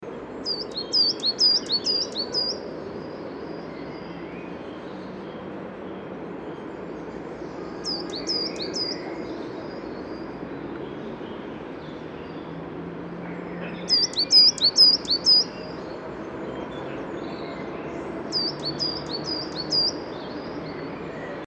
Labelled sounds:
Coal Tit (Periparus ater)
- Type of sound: song
- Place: London Borough of Camden (near London), Greater London, England, United Kingdom
- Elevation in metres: 100
- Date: 2016-06-10 08:30